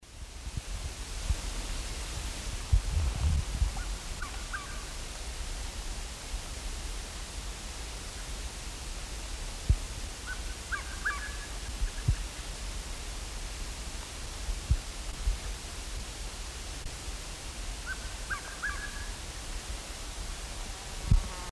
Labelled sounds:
Tawny Antpitta (Grallaria quitensis)
- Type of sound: song
- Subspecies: quitensis
- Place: Finca Indostan, sobre Vereda La Cascada, Anzoategui, Tolima, Colombia
- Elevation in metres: 3500
- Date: 1999-08-11 07:10